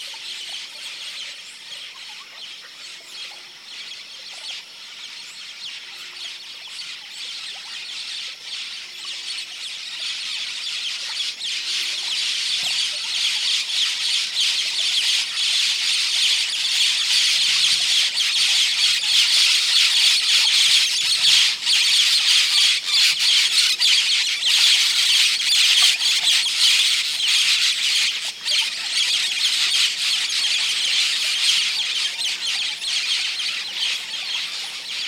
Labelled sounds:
Blue-headed Parrot (Pionus menstruus)
- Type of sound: song